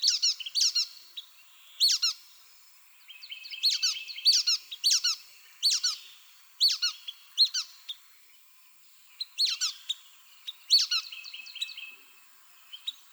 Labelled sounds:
Brown-headed Nuthatch (Sitta pusilla)